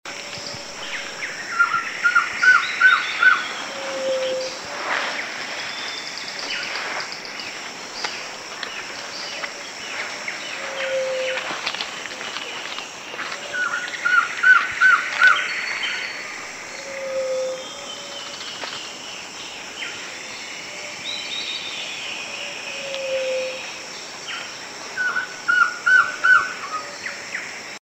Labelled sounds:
Collared Trogon (Trogon collaris)
- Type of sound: song
- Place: Cumaceba lodge, Loreto, Peru
- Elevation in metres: 100
- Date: 2014-09-26 07:30